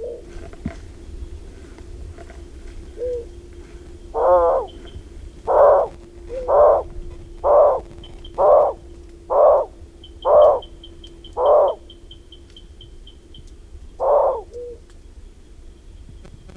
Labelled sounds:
Rufous-banded Owl (Strix albitarsis)
- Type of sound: call